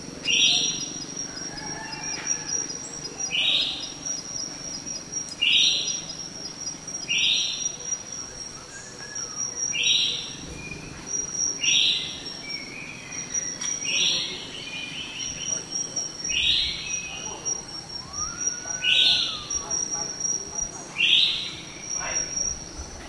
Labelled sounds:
Grosbeak Starling (Scissirostrum dubium)
- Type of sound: call
- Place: Indonesia-, Indonesia
- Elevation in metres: 160
- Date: 2013-09-22 10:00